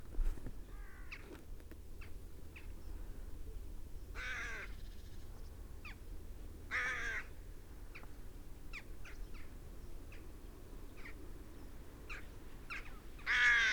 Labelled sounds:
Rook (Corvus frugilegus)
- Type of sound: call, flight call
- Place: Ryedale District (near Helperthorpe), North Yorkshire, England, United Kingdom
- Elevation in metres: 80
- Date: 2018-12-16 08:27
- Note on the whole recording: Rook call ... not filtered ... parabolic ... background noise